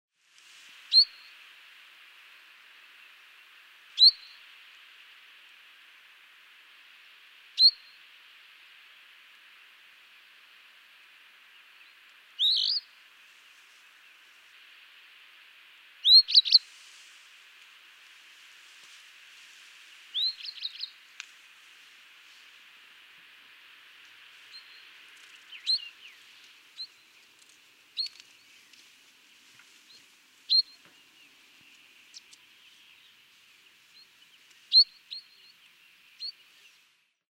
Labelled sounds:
Streaked Rosefinch (Carpodacus rubicilloides)
- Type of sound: call, song
- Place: Monastery south of Lhasa, China
- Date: 2019-07-23 18:00